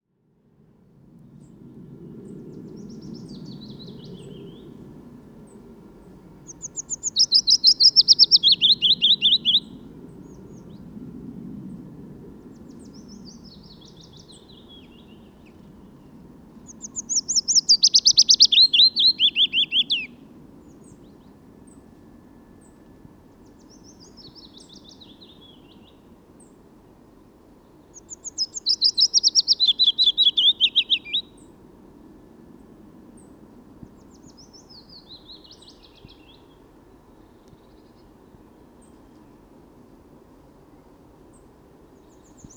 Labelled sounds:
Willow Warbler (Phylloscopus trochilus)
- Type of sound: song
- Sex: male
- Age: adult
- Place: Bro, Upplands-Bro Municipality, Stockholms län, Sweden
- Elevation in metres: 10
- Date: 2023-05-06 08:30